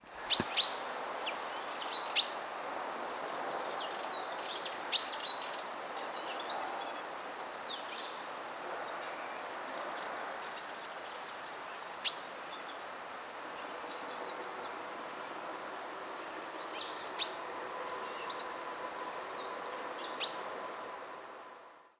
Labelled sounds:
Common Chaffinch (Fringilla coelebs)
- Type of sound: call
- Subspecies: coelebs
- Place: Forêt de Teboursouk, Teboursouk, Beja, Tunisia
- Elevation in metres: 320
- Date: 2016-02-05 11:10